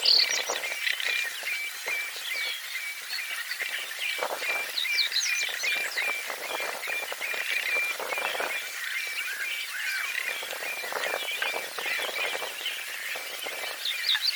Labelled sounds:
Garganey (Spatula querquedula)
- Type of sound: song
- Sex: male
- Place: Dąbrówka (near Kuligów), Wołomin County, Mazowieckie, Poland
- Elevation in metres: 80
- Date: 2009-04-12 08:30
- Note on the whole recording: the focus sound of this recording is the wooden-sounding rattling sound given by a group of displaying males in medium distance; some of the background species are loader than this focus sound